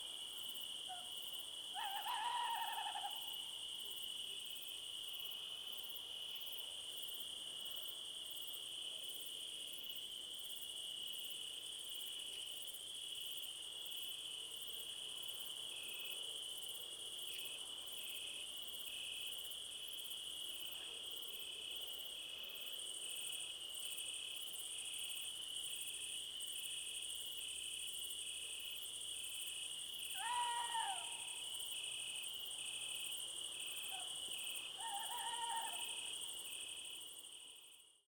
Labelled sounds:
Tawny Owl (Strix aluco)
- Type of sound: song